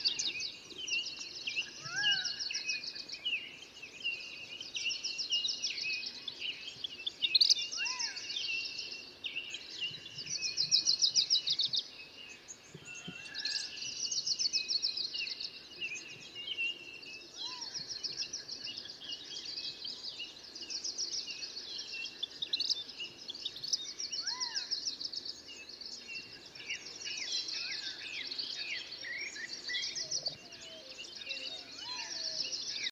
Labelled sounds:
Vermilion Flycatcher (Pyrocephalus obscurus)
- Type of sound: dawn song